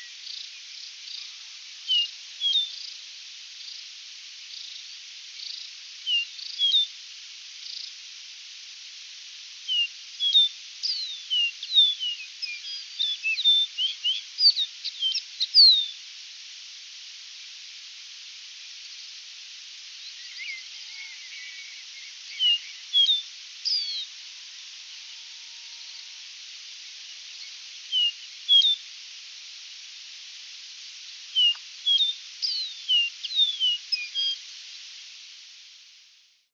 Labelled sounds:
Dark-throated Seedeater (Sporophila ruficollis)
- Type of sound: song